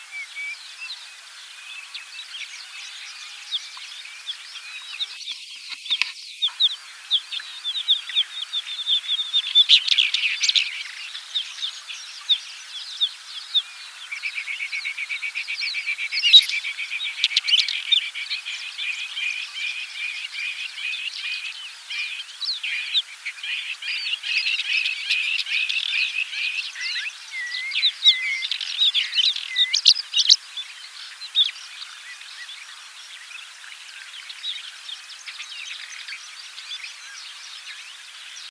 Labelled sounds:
Capped Wheatear (Oenanthe pileata)
- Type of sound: call